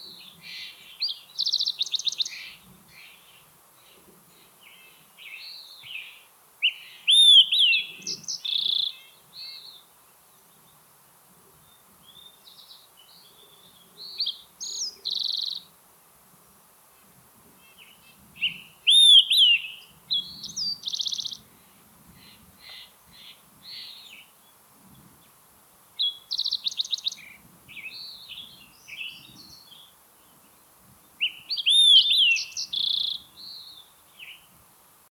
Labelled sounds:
Olive-sided Flycatcher (Contopus cooperi)
- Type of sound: song